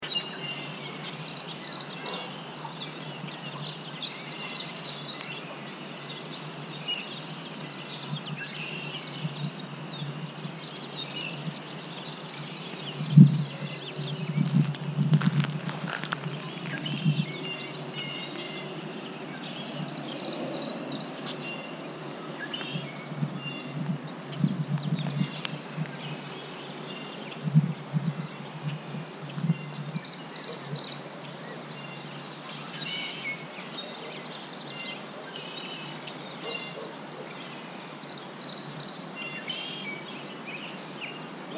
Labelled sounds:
Northern Parula (Setophaga americana)
- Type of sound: song
- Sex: male
- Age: adult
- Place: Old St Vrain Rd/Red Gulch Rd near Lyons, Boulder County, Colorado, United States
- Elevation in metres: 1600
- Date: 2020-05-07 09:11
- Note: Recorded with iPhone SE. Bird singing from tall trees near intersection